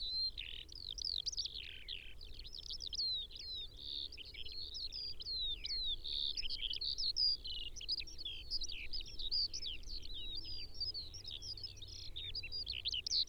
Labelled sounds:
Eurasian Skylark (Alauda arvensis)
- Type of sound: song